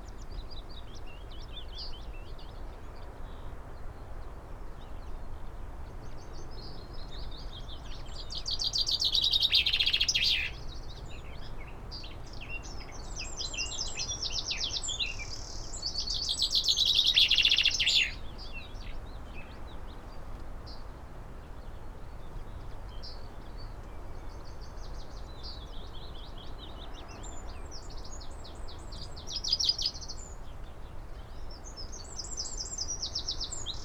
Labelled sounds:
Common Chaffinch (Fringilla coelebs)